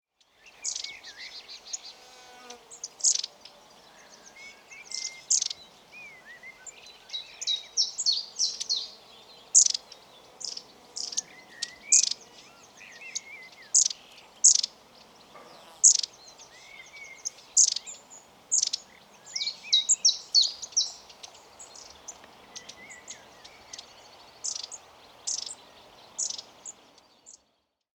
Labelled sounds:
Long-tailed Tit (Aegithalos caudatus)
- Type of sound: call
- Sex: male
- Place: Cordes-sur-Ciel, Tarn, Occitanie, France
- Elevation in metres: 260
- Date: 2023-03-29 19:10
- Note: High-pass filtered. sd702 + pro mini parabolic + pip mic (em172) + vxlr pro